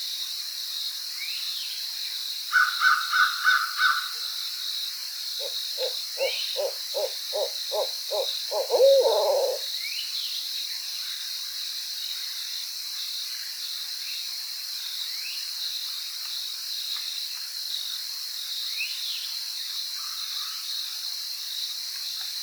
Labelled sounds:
Barred Owl (Strix varia)